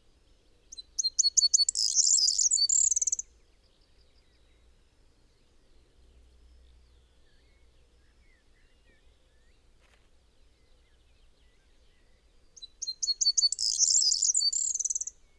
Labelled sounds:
Corn Bunting (Emberiza calandra)
- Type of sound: song